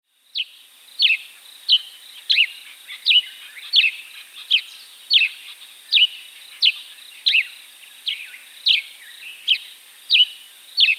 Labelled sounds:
Southern Grey-headed Sparrow (Passer diffusus)
- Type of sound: song
- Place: Bushwillow Estate, Vaalkop Dam Nature Reserve, near Beestekraal, North West, South Africa
- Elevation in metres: 1000
- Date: 2015-12-26 05:30
- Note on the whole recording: A continuous song (for 20 minutes) of a bird just after dawn